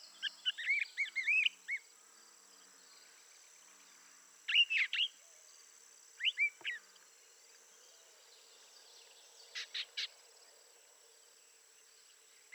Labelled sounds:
Crissal Thrasher (Toxostoma crissale)